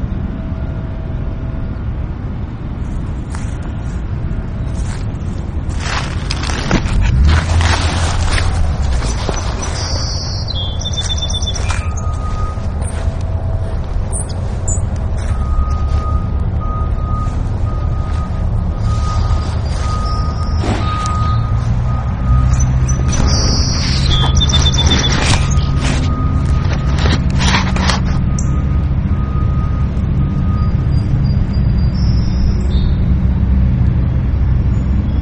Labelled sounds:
Song Sparrow (Melospiza melodia)
- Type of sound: song